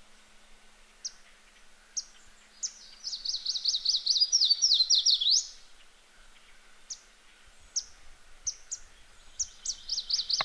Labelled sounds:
Yellow-throated Warbler (Setophaga dominica)